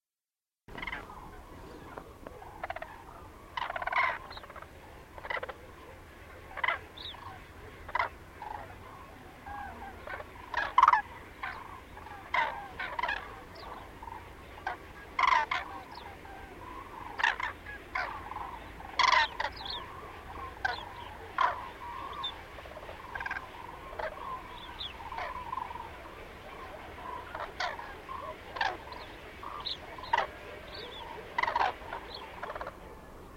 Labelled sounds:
Common Crane (Grus grus)
- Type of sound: flight call
- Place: NP Hortobagy, Hungary
- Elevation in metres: 85
- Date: 2008-10-26 07:27
- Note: Morning flight from roosting place to the feeding area